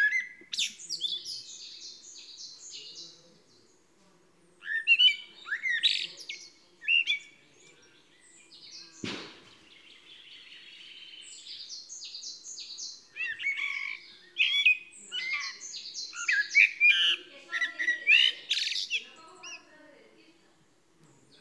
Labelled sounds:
Common Blackbird (Turdus merula)
- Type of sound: song